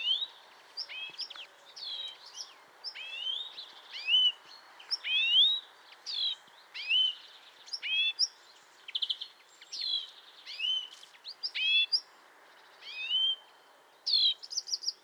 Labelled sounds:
European Greenfinch (Chloris chloris)